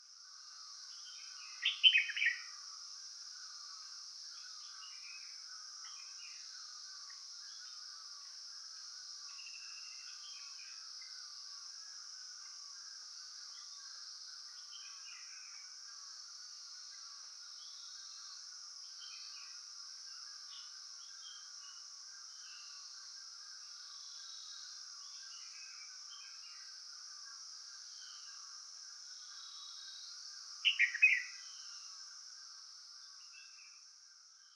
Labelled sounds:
Himalayan Bulbul (Pycnonotus leucogenys)
- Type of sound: song
- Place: Gokarna Forest Resort, Kathmandu, Nepal
- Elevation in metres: 1400
- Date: 2023-10-08 06:00